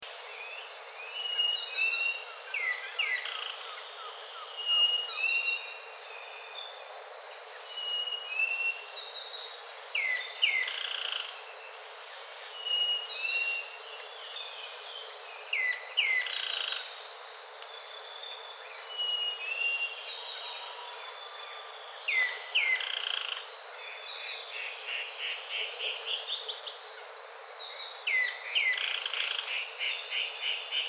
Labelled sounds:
Eastern Woodhaunter (Automolus subulatus)
- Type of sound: song
- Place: Machadinho d'Oeste, Rondônia, Brazil
- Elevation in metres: 90
- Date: 2014-02-09 08:00